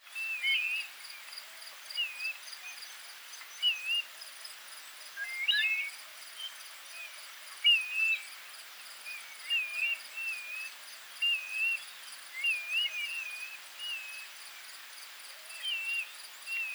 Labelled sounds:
Grey Plover (Pluvialis squatarola)
- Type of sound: call
- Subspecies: squatarola
- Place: Lagune de Somone (Nguekokhe), Senegal
- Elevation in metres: 0
- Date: 2017-10-20 07:15
- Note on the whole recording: Several birds calling. High-pitched background calls are probably Red-cheeked Cordonbleu